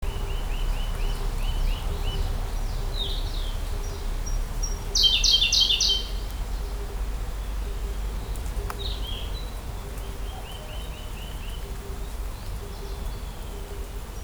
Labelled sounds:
Siberian Blue Robin (Larvivora cyane)
- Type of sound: song
- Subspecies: bochaiensis
- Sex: male
- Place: Gornyy Khutor, Chernigovskiy rayon, Primorskiy kray, Russian Federation
- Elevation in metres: 180
- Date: 2015-05-17 10:30